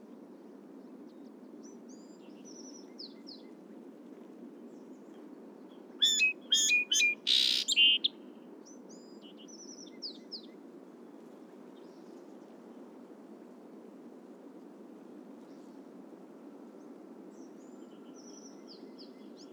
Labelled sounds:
Song Sparrow (Melospiza melodia)
- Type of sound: song